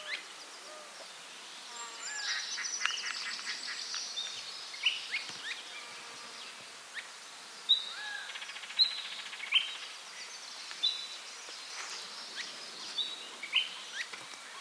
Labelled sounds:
Nutting's Flycatcher (Myiarchus nuttingi)
- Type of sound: call